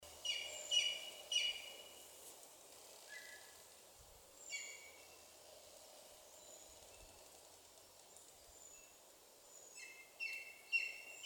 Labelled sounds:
Lesser Spotted Eagle (Clanga pomarina)
- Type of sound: begging call, call
- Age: adult, juvenile, nestling
- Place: Câmpulung Moldovenesc, Municipiul Câmpulung Moldovenesc, Județul Suceava, Romania
- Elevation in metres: 1000
- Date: 2017-07-27 12:00
- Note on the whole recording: The chicken asks for food from the nest